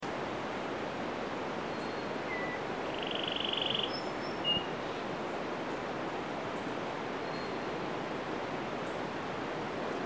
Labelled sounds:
Sepia-brown Wren (Cinnycerthia olivascens)
- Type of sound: song
- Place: la pastora, cuenca del Rio otun, Parque Regional Natural Ucumari, Pereira, Risaralda, Colombia
- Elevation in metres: 2500
- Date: 2017-03-04 08:10